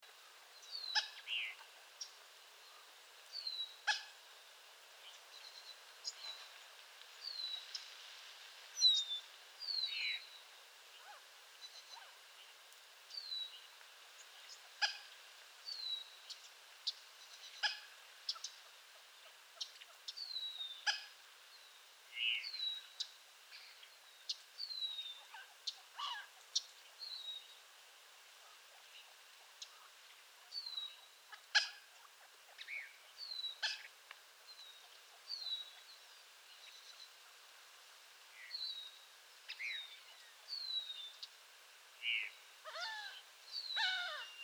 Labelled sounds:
Cooper's Hawk (Accipiter cooperii)
- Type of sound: call
- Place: Las Cienegas NCA (lower Cienega Creek), Pima County, Arizona, United States
- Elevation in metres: 1300
- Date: 2020-09-24 06:08